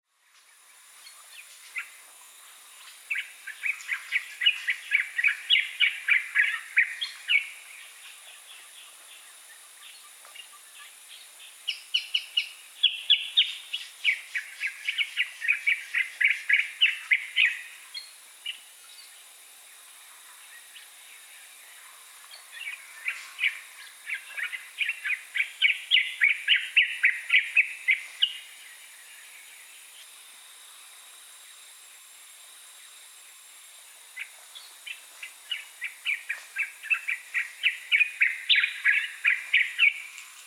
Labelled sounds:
Yellow-whiskered Greenbul (Eurillas latirostris)
- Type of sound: call, song
- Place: Mubwindi trail, Ruhija, Bwindi Impenetrable Forest, Uganda
- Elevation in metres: 2200
- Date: 2015-02-27 07:03